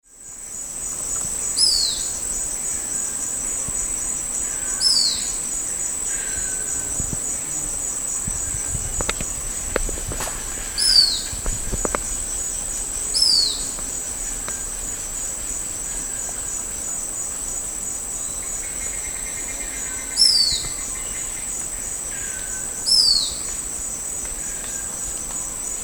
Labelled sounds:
Cinnamon Neopipo (Neopipo cinnamomea)
- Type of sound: Call
- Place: Allpahuayo-Mishana Reserve, Loreto, Peru
- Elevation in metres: 120
- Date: 2011-08-13 9:46
- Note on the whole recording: After playback. 7 m. up in tall varillal forest